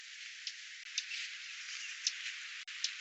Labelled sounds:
Dusky Warbler (Phylloscopus fuscatus)
- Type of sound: call
- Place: Ribersborg, Malmö, Sweden
- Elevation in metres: 0
- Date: 2021-11-27 12:30